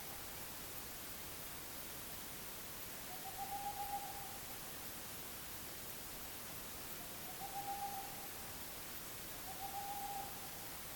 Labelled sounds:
Boreal Owl (Aegolius funereus)
- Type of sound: song